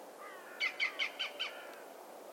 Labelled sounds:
European Green Woodpecker (Picus viridis)
- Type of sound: call
- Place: Kortrijk, West-Vlaanderen, Vlaams Gewest, Belgium
- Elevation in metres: 50
- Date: 2015-08-07 07:00